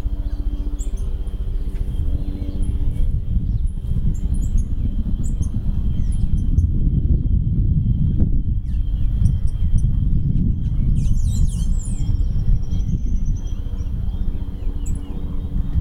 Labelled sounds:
Plain-colored Tanager (Tangara inornata)
- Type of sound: song